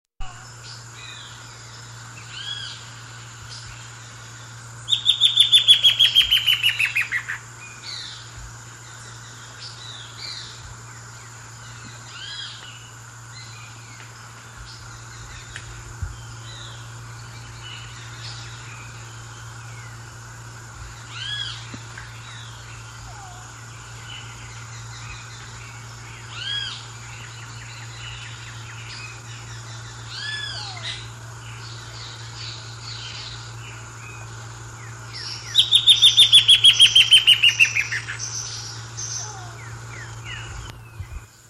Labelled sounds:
Ash-breasted Antbird (Myrmoborus lugubris)
- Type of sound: song
- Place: Padre Island, near Cumaceba Lodge, Peru
- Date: 2006-02-04
- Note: female plumage